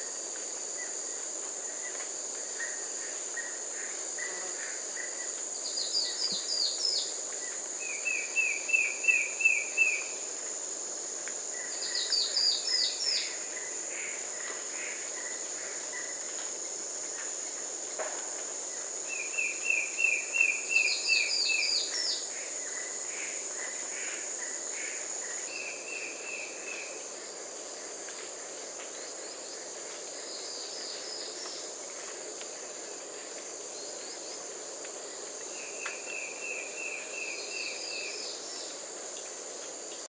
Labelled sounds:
Black-headed Antbird (Percnostola rufifrons)
- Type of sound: song